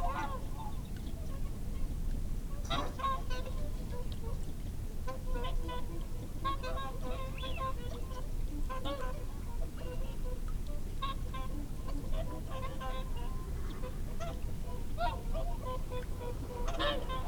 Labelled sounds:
Whooper Swan (Cygnus cygnus)